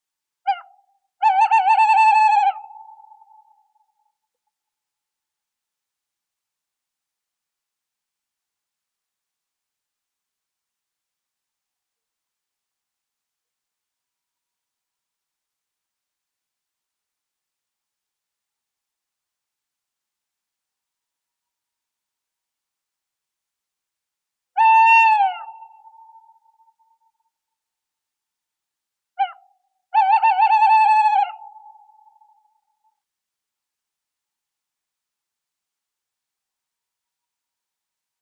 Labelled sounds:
Tawny Owl (Strix aluco)
- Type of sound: song